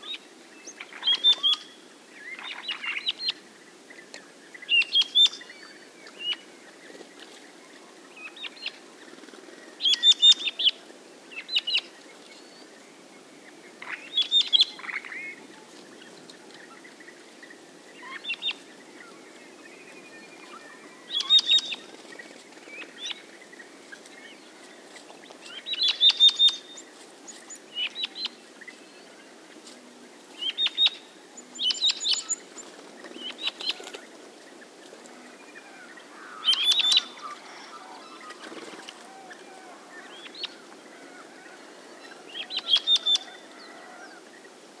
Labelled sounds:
Chestnut-crowned Babbler (Pomatostomus ruficeps)
- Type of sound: call